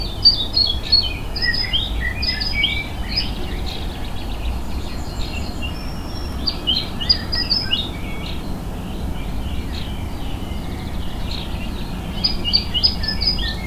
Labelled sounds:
European Pied Flycatcher (Ficedula hypoleuca)
- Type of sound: song
- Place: Lipník nad Bečvou, Přerov, Olomoucký kraj, Czech Republic
- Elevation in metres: 320
- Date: 2019-05-12 07:30